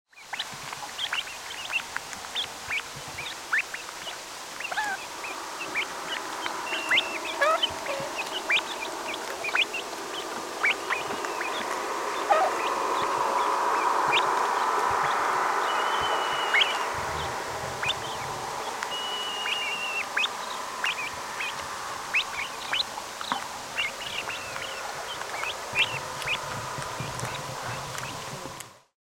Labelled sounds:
Moorland Francolin (Scleroptila psilolaema)
- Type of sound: call
- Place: Sanetti Plateau, Bale mountains, Ethiopia
- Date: 2015-12-10 17:00